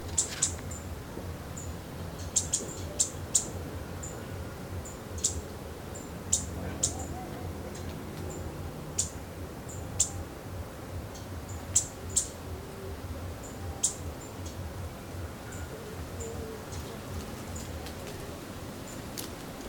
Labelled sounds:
Black-and-white Warbler (Mniotilta varia)
- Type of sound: call
- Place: Finca El Pilar, San Cristobal El Bajo, Sacatepequez, Guatemala
- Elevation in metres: 1700
- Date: 2016-12-04 10:00